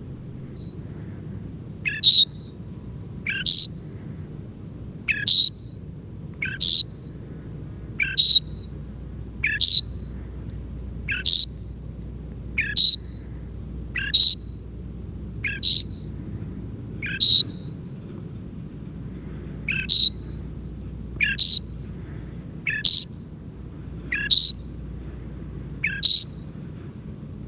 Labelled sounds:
Loggerhead Shrike (Lanius ludovicianus)
- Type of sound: song